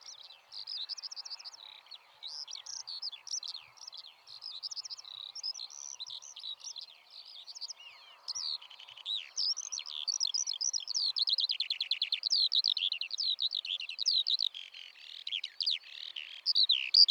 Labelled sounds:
Eurasian Skylark (Alauda arvensis)
- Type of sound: flight song
- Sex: male
- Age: adult
- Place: Arrondissement de Montbard (near Chassey), Côte-d'Or, Bourgogne-Franche-Comté, France
- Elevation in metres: 320
- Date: 2023-06-09 08:30
- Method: in the hand